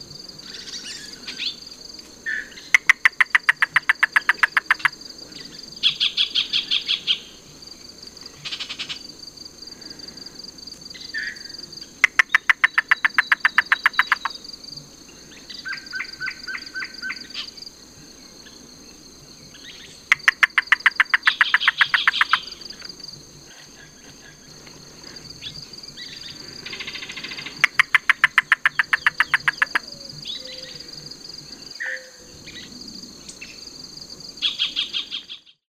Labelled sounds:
Yellow-billed Cuckoo (Coccyzus americanus)
- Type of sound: call